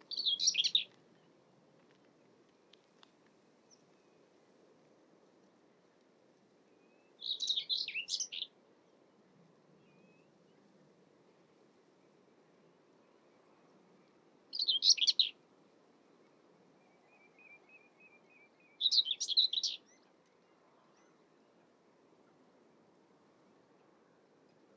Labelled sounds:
Common Whitethroat (Curruca communis)
- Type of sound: song